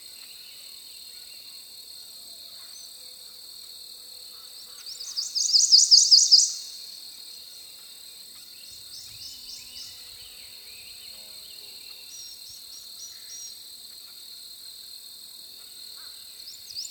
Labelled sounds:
Prothonotary Warbler (Protonotaria citrea)
- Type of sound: song